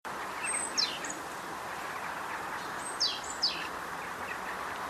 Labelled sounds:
Great Tit (Parus major)
- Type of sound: call
- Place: Neuenheimer Feld, Rhein-Neckar-Kreis (near Heidelberg), Karlsruhe, Baden-Württemberg, Germany
- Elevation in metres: 110
- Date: 2018-12-28 14:01